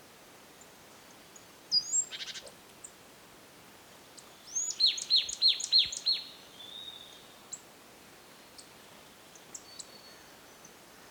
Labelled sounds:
Marsh Tit (Poecile palustris)